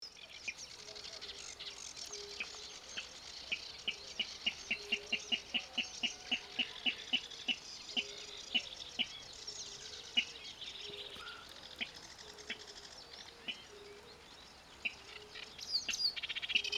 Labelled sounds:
Water Rail (Rallus aquaticus)
- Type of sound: song
- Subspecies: aquaticus
- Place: Toky, Pidvolochys'kyi district, Ternopil's'ka oblast, Ukraine
- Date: 2019-05-12 19:57